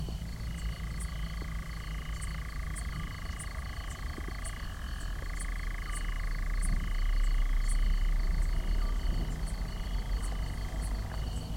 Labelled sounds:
European Nightjar (Caprimulgus europaeus)
- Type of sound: call
- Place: Peyia, Paphos, Cyprus
- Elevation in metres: 220
- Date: 2018-06-02 19:15